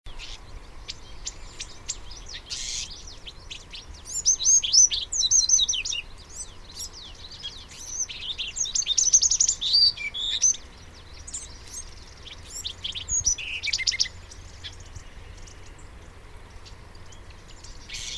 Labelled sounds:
Bewick's Wren (Thryomanes bewickii)
- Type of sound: juvenile male, followed by adult male calls and song Recorded on a Marantz PMD661 recorder using a Sennheiser ME66 microphone. playback-used:no